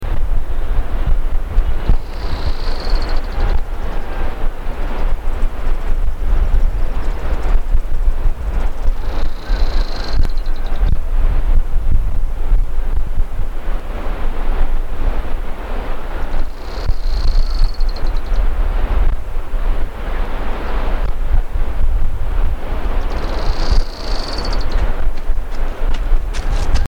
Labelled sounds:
Pale-tailed Canastero (Asthenes huancavelicae)
- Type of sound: song
- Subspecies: usheri
- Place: Urb. Marino, Abancay, Apurimac, Peru
- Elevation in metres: 2900
- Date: 2003-10-03
- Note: After playback of its own call. Called Pale-tailed Canastero